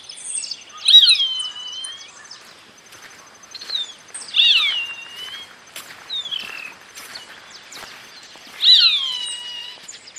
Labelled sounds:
Roadside Hawk (Rupornis magnirostris)
- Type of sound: call, song
- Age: adult
- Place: Taquaral de Goiás, Taquaral de Goiás, Goiás, Brazil
- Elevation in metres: 750
- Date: 2022-03-03 9:32